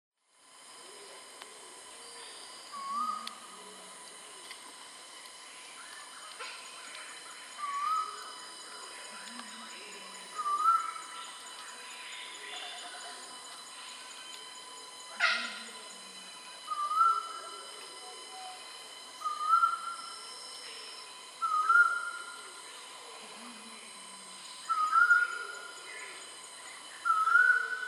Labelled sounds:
Pacific Koel (Eudynamys orientalis)
- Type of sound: song
- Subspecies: rufiventer
- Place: Near Bisiabru, Idam River, West Sepik Province, Papua New Guinea
- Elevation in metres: 70
- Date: 2017-12-08 09:40
- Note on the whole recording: Likely rufiventer in n NG during austral summer